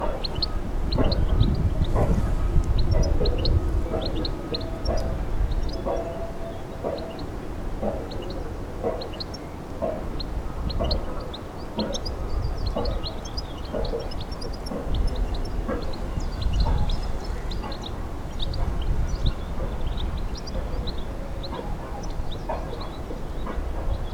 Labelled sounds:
European Goldfinch (Carduelis carduelis)
- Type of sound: call, flight call
- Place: Amsterdam, Amsterdam, Noord-Holland, Netherlands
- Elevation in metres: 10
- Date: 2017-07-18 08:00